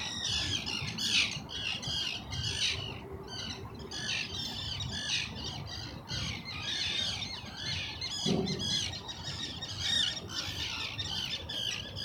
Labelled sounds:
Common Tern (Sterna hirundo)